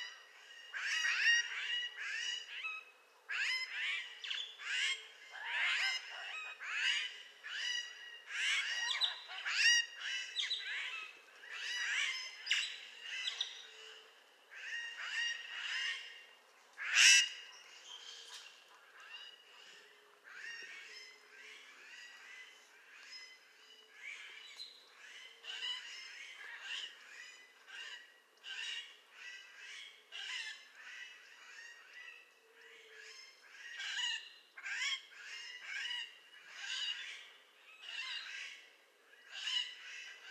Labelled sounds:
Mexican Cacique (Cassiculus melanicterus)
- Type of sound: call